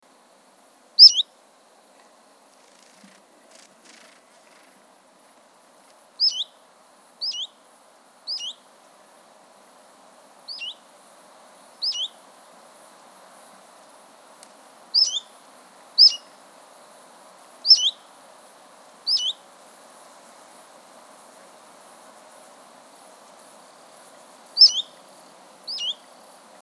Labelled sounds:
Common Chiffchaff (Phylloscopus collybita)
- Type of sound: call
- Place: Forêt Domaniale des Trois Pignons (near Arbonne-la-Forêt), Seine-et-Marne, Île-de-France, France
- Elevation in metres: 70
- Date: 2013-08-30 12:00
- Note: Sweeo-calling bird. Flying a little to another tree after the first call. Then perched, calling again